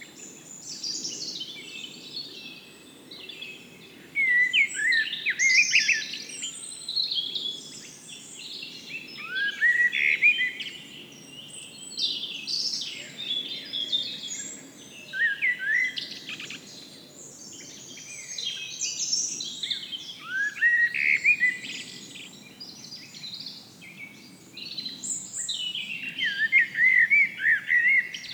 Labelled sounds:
Common Blackbird (Turdus merula)
- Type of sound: song